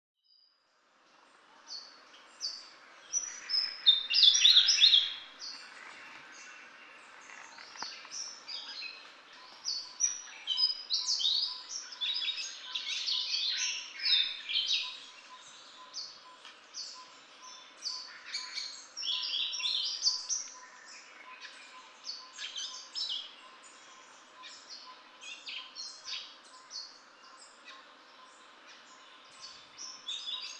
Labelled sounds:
White-tailed Crested Flycatcher (Elminia albonotata)
- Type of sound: song
- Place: Escarpment road, Northern Province, Zambia
- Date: 2016-09-15 06:30